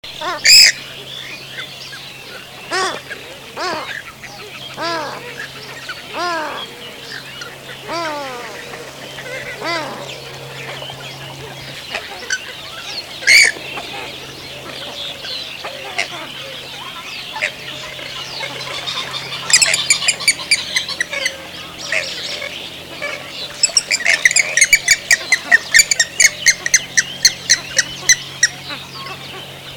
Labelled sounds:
Grey-headed Swamphen (Porphyrio poliocephalus)
- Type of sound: call
- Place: Bharatpur Bird Sanctuary (near Bharatpur), Bharatpur, Rajasthan, India
- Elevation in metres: 100
- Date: 1986-02-11 17:50
- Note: 4 or 5 figthing birds in large, shallow pond